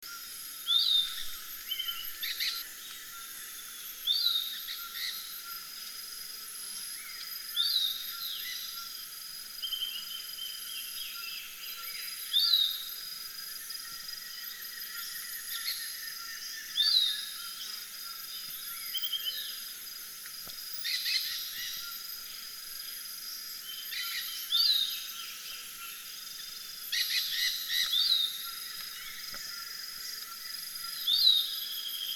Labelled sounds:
Piratic Flycatcher (Legatus leucophaius)
- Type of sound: song
- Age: adult
- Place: Purus River, Boca do Acre, State of Amazonas, Brazil
- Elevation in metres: 150
- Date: 2017-07-23 08:00
- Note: FCF02234 - Fonoteca Casa da Floresta